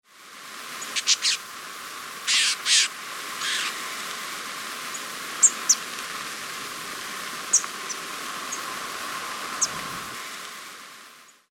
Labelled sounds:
Plumbeous Sierra Finch (Geospizopsis unicolor)
- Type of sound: call
- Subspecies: geospizopsis
- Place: Cotopaxi: Laguna de Limpiopungo, Ecuador
- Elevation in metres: 3850